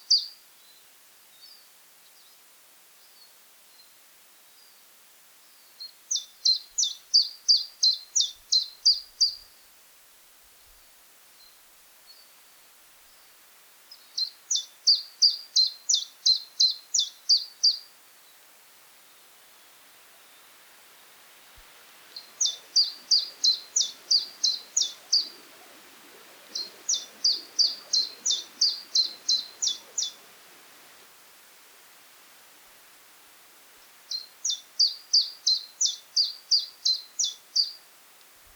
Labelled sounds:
Common Chiffchaff (Phylloscopus collybita)
- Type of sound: call